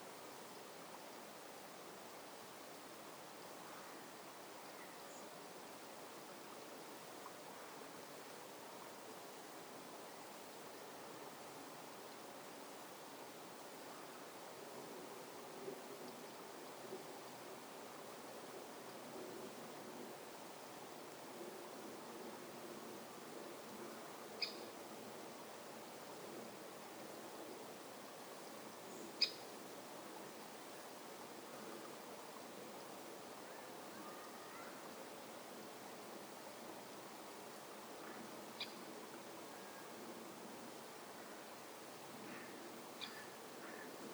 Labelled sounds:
Great Spotted Woodpecker (Dendrocopos major)
- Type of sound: alarm call